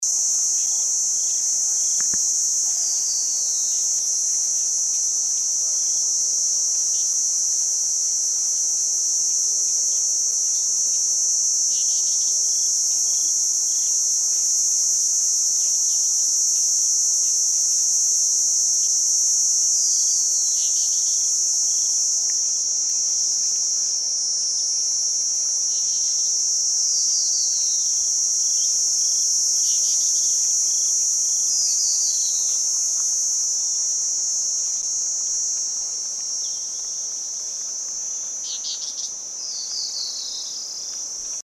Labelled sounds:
Nepal Fulvetta (Alcippe nipalensis)
- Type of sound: call
- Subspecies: nipalensis
- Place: Zhemgang, Bhutan
- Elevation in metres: 1900
- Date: 2012-11-14 14:00